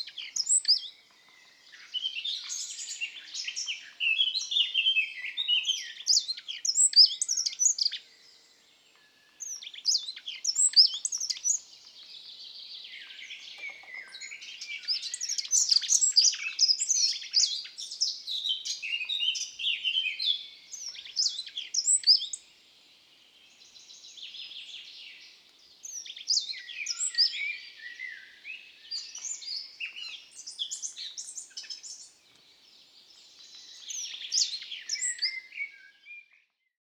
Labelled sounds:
Dunnock (Prunella modularis)
- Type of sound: song